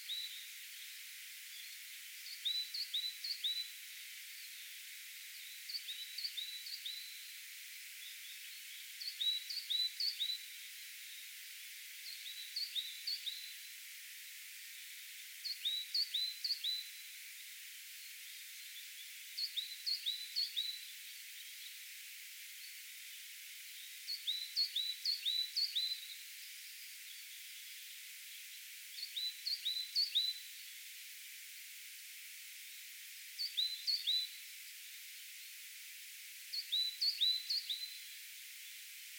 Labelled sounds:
Coal Tit (Periparus ater)
- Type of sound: song